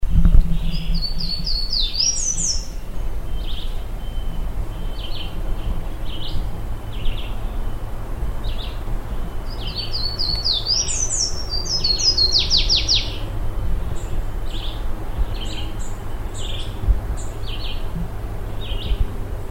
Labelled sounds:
Golden-crowned Warbler (Basileuterus culicivorus)
- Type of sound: call, song
- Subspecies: hypoleucus
- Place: Porto Ferreira, São Paulo, Brazil
- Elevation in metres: 600
- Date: 2010-11-11 08:00